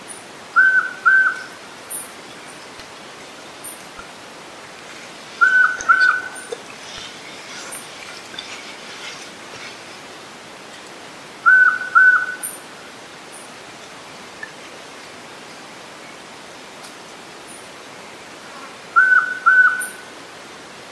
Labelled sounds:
East Brazilian Pygmy Owl (Glaucidium minutissimum)
- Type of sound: song
- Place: Jataí, State of Goiás, Brazil
- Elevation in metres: 600
- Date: 2019-01-22 17:00